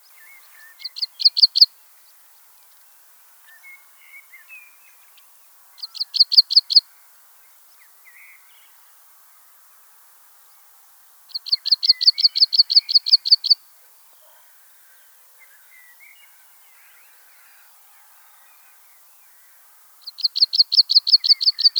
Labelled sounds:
Meadow Pipit (Anthus pratensis)